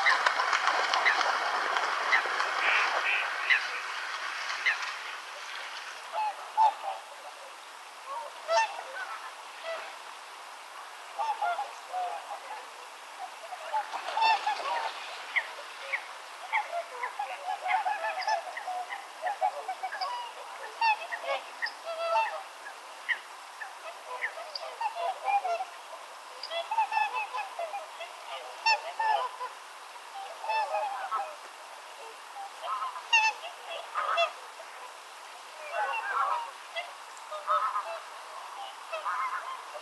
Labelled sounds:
Whooper Swan (Cygnus cygnus)